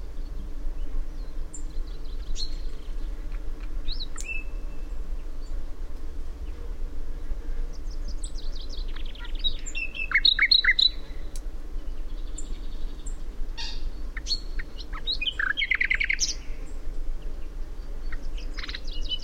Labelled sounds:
Common Nightingale (Luscinia megarhynchos)
- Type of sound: song